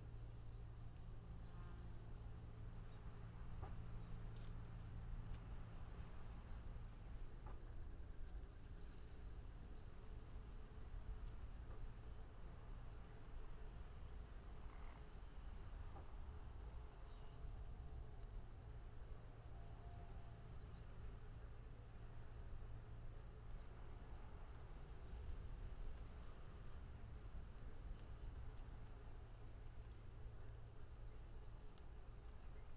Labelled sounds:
Eurasian Wren (Troglodytes troglodytes)
- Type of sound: subsong